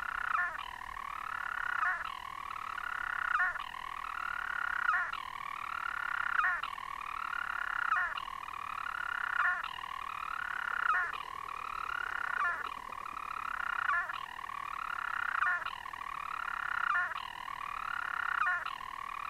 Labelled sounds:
European Storm Petrel (Hydrobates pelagicus)
- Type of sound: song